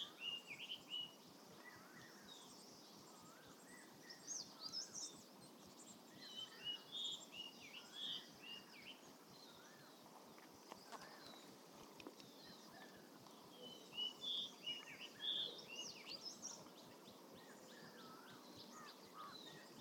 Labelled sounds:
Spiny Babbler (Turdoides nipalensis)
- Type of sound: song